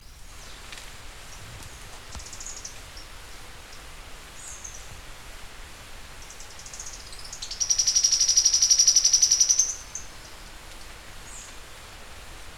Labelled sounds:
Sharp-billed Treehunter (Heliobletus contaminatus)
- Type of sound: song
- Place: Sao Francisco de Paula, Rio Grande do Sul, Brazil
- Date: 2005-08-05 07:30
- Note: ID certainty 100%. (Archiv. tape 380 side B track 15 seq. B)